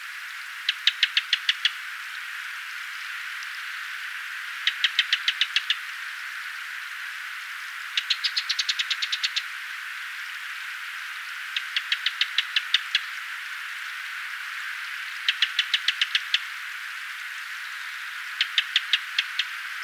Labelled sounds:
Ring Ouzel (Turdus torquatus)
- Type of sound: alarm call, call
- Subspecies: amicorum
- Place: Stepantsminda, Mtskheta-Mtianeti, Georgia
- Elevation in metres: 2000
- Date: 2019-06-04 07:00